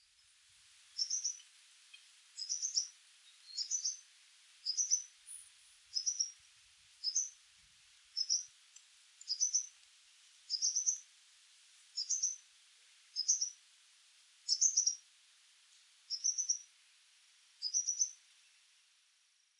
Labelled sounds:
Crimson Sunbird (Aethopyga siparaja)
- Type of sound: song
- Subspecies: mangini
- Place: Green Climbers Home, Thakhek, Khammouane, Laos
- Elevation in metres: 220
- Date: 2022-02-25 07:30